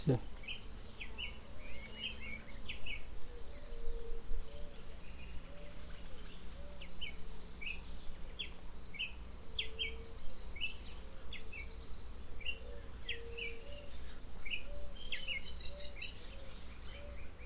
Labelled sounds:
Ruby-crowned Tanager (Tachyphonus coronatus)
- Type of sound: song
- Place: Botucatu, São Paulo, Brazil
- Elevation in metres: 850
- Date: 2018-12-24 11:00